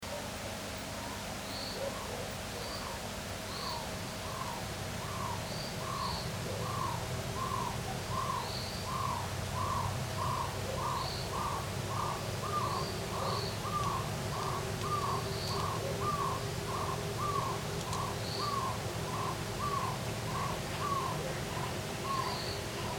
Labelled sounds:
African Barred Owlet (Glaucidium capense)
- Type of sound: call
- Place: Hoedspruit, South Africa
- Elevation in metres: 550
- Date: 2020-04-14 05:00